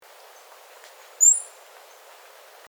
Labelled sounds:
Orange-breasted Fruiteater (Pipreola jucunda)
- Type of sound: call
- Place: Reserva Natural Cerro El Ingles, Valle del Cauca, Colombia
- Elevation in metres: 1800
- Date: 2008-07-30 10:00
- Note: a slight variation of the calls from XC22337